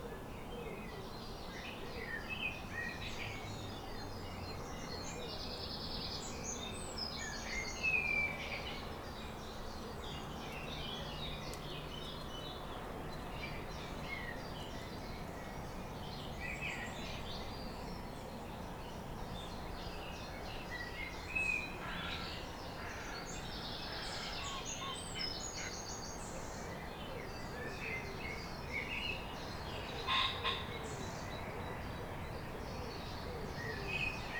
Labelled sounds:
Common Wood Pigeon (Columba palumbus)
- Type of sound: call